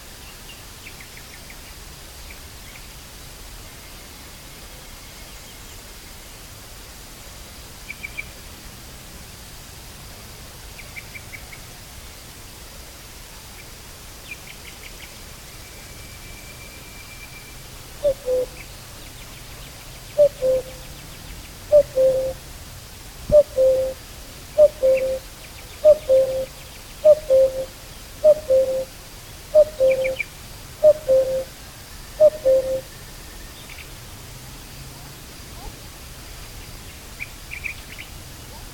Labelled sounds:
Common Cuckoo (Cuculus canorus)
- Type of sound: song